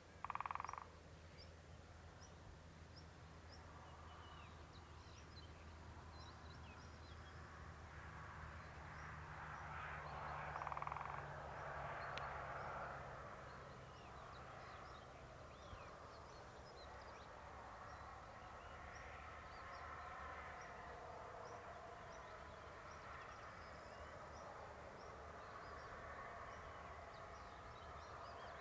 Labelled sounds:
Great Spotted Woodpecker (Dendrocopos major)
- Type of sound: drumming